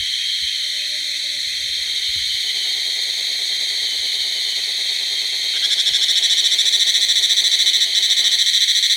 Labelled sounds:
Javan Woodcock (Scolopax saturata)
- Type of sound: song
- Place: Mount Kerinci, West Sumatra, Sumatra, Indonesia
- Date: 2009-08-29 18:31
- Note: sorry for the bad quality, no way to filter out those cicadas